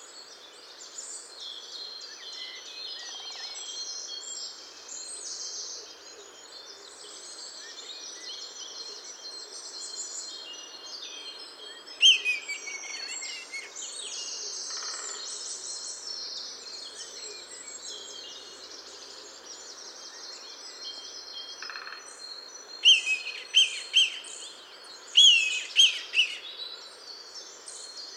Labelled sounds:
Red Kite (Milvus milvus)
- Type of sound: alarm call